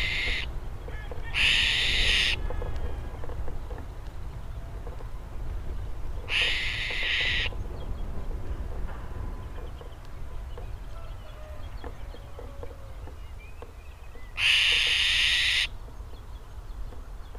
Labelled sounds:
Black-winged Kite (Elanus caeruleus)